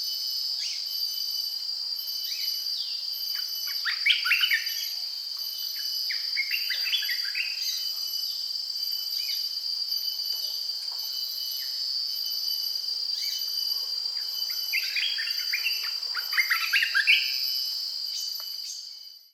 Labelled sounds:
Olive-winged Bulbul (Pycnonotus plumosus)
- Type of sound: song